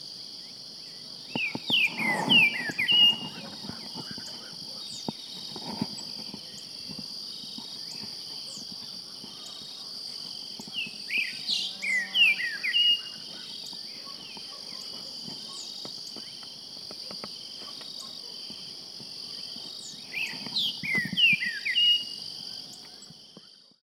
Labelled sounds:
Streaked Saltator (Saltator striatipectus)
- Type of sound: song